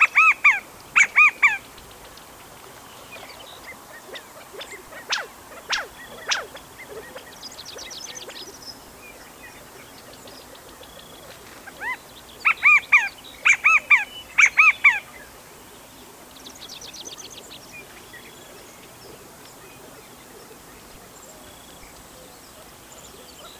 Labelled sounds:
California Quail (Callipepla californica)
- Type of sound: call